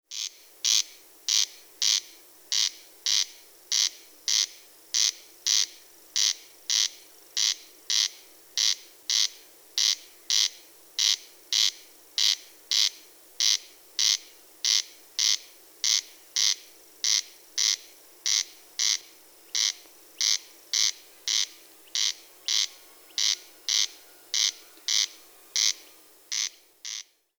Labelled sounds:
Corn Crake (Crex crex)
- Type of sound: song
- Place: Hornborgasjön, Västra Götaland, Sweden
- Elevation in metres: 120
- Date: 1992-06-16 00:00